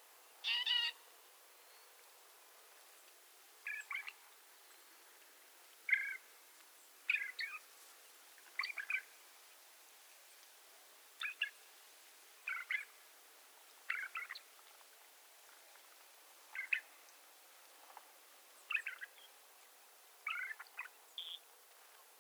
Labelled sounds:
Loggerhead Shrike (Lanius ludovicianus)
- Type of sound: song